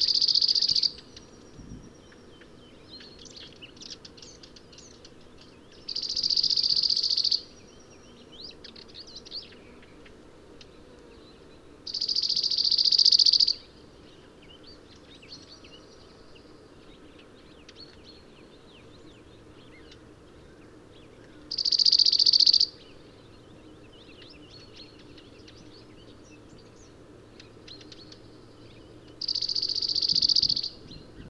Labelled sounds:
Cirl Bunting (Emberiza cirlus)
- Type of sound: song